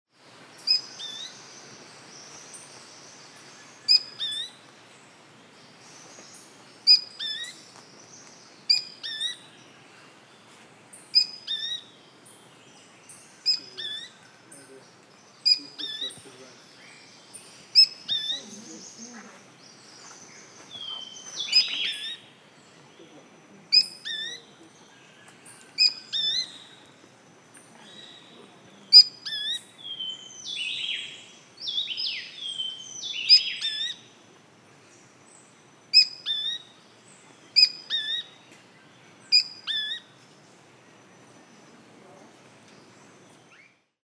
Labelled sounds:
Stripe-breasted Spinetail (Synallaxis cinnamomea)
- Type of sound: song
- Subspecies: terrestris
- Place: Gilpen Track, Eastern Tobago, Trinidad & Tobago
- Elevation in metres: 420
- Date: 2019-02-23 13:00
- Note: Natural song from a bird hopping on ground at edge of gully in humid primary forest along Main Ridge